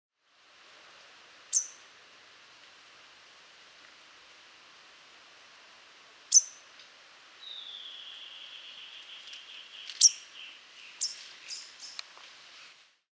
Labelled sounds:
Chestnut-capped Warbler (Basileuterus delattrii)
- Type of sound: call
- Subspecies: mesochrysus
- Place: Metropolitan Park, Panama city, Panama
- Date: 2015-03-08 08:00